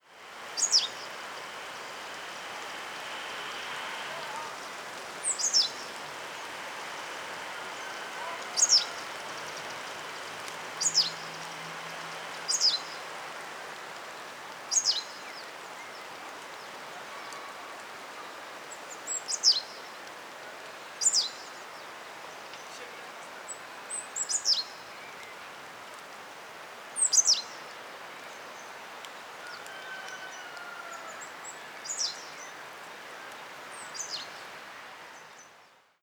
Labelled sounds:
African Blue Tit (Cyanistes teneriffae)
- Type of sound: call
- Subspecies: ultramarinus
- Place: Centre de Camping, Ain Soltane, Ghardimaou, Gouvernorat de Jendouba, Tunisia
- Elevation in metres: 750
- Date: 2016-02-23 11:30